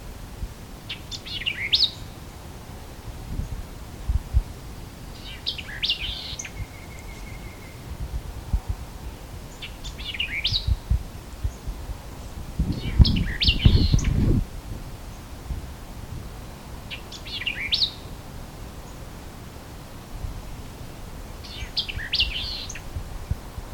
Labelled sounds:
White-eyed Vireo (Vireo griseus)
- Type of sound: song